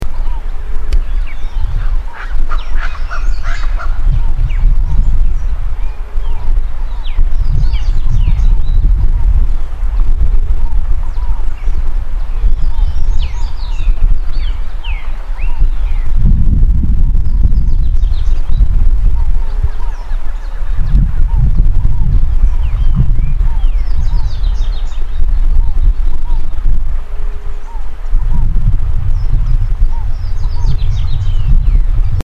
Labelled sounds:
East Brazilian Chachalaca (Ortalis araucuan)
- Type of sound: call
- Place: Palmeiras, Chapada Diamantina, Bahia., Brazil
- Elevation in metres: 750
- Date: 2010-02-09 10:30